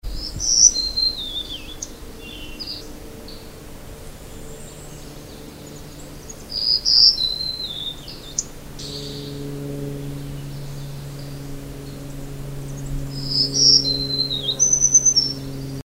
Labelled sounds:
Black-throated Green Warbler (Setophaga virens)
- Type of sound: song
- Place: Cross Mountain, Norris, Tenessee, United States
- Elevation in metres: 1000
- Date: 2011-06-01
- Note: Sounds drunk, very odd endings to the song